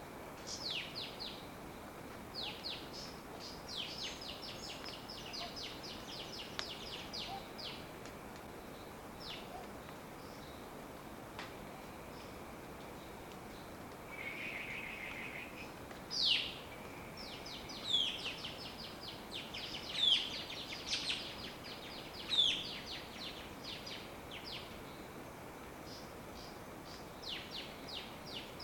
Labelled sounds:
White-capped Tanager (Sericossypha albocristata)